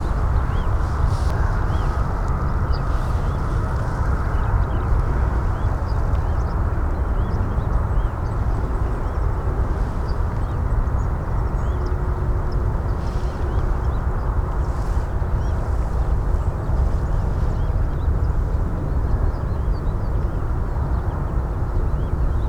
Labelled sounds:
Woodlark (Lullula arborea)
- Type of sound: flight call
- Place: Marzling, Oberbayern, Bayern, Germany
- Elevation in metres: 480
- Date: 2018-10-13 08:15